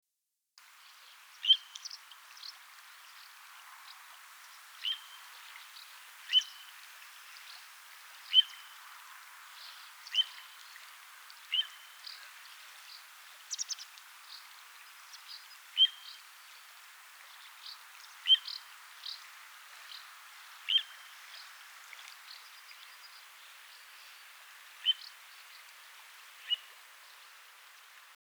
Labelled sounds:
Little Ringed Plover (Charadrius dubius)
- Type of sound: call, social call
- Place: Kiesgrube Thaining, near Thaining/Issing, Landsberg am Lech, Oberbayern, Bayern, Germany
- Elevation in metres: 700
- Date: 2019-07-21 11:47
- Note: two Little Ringed Plovers in their breeding area (since years), here with some not excited social calls